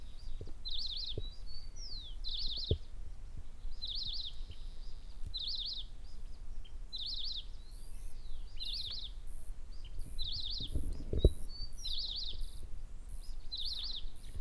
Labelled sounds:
Many-colored Chaco Finch (Saltatricula multicolor)
- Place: Luyaba, San Javier, Córdoba, Argentina
- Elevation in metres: 600
- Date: 2022-12-18 18:00